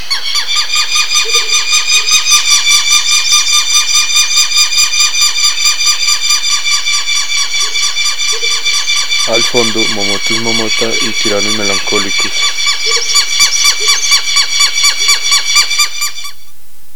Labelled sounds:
Southern Lapwing (Vanellus chilensis)
- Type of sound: alarm call
- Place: Parque Regional Barbas-Bremen, Filandia, Quindio. Sector Barbas, Colombia
- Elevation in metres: 1900
- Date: 2008-01-14 05:50
- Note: Ref: OHM021A 1327